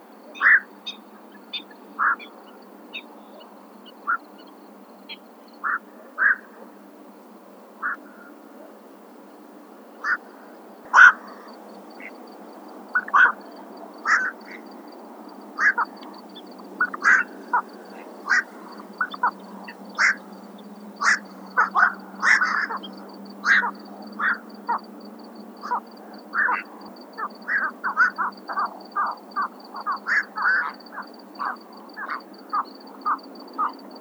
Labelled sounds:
Squacco Heron (Ardeola ralloides)
- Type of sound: call, flight call
- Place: Eilot bassin, HaArava Region, Be'er Sheva, South District, Israel
- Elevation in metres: 20
- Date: 2015-04-04 19:30
- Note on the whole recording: Røde NTG3/ZoomH6